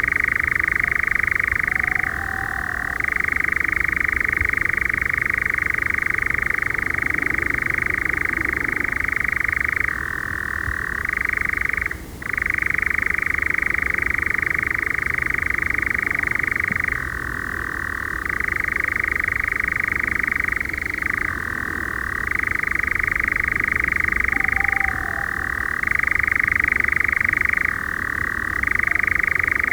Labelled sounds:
European Nightjar (Caprimulgus europaeus)
- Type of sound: song